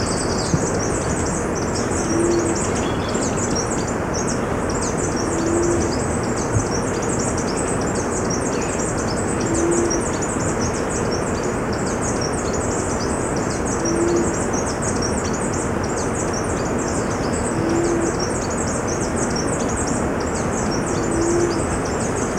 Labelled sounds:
Blue-backed Conebill (Conirostrum sitticolor)
- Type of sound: song